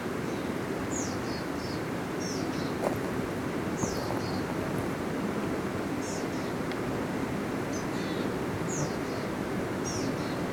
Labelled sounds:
Grey-headed Chickadee (Poecile cinctus)
- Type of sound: call